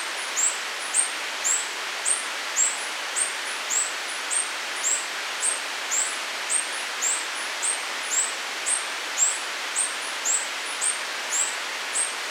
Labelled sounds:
Tawny-bellied Hermit (Phaethornis syrmatophorus)
- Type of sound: song